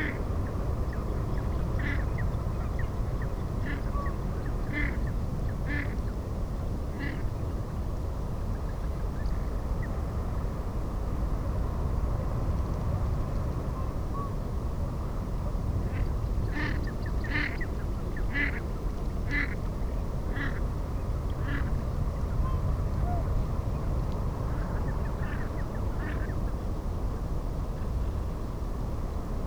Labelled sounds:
Common Shelduck (Tadorna tadorna)
- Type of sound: call